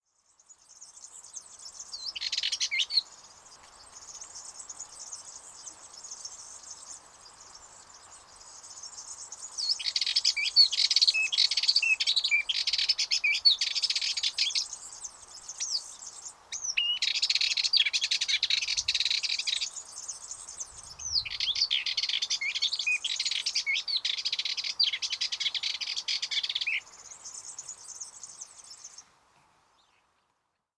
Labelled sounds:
Sardinian Warbler (Curruca melanocephala)
- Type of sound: song
- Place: Sentina Natural Regional Reserve, San Benedetto del Tronto, AP, Italy
- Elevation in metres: 0
- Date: 2018-04-15 11:00